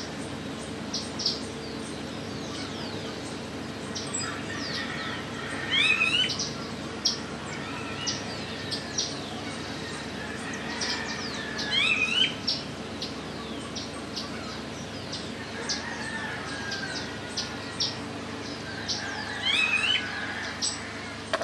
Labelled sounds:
Ecuadorian Thrush (Turdus maculirostris)
- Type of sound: song